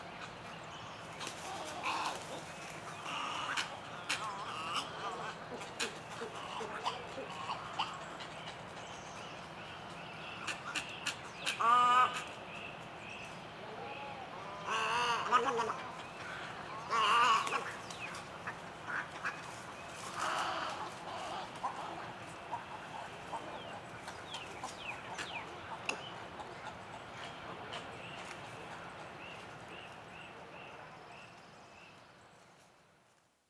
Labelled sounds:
Snowy Egret (Egretta thula)